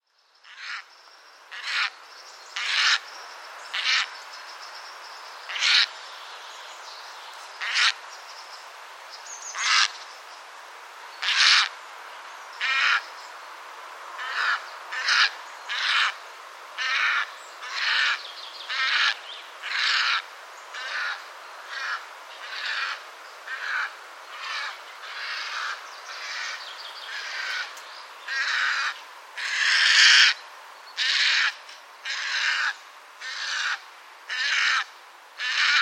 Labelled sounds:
Grey Heron (Ardea cinerea)
- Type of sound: flight call
- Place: Verdal, Verdal, Nord-Trøndelag, Norway
- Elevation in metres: 80
- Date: 2017-04-10 11:00